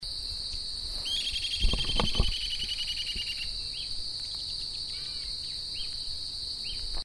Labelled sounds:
Short-crested Flycatcher (Myiarchus ferox)
- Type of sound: song
- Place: Estancia Virocay, Virasoro, Corrientes, Argentina
- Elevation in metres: 50
- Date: 2010-12-16 08:00